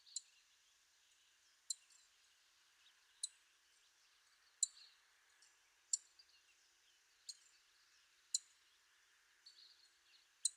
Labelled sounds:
Striped Sparrow (Oriturus superciliosus)
- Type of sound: alarm call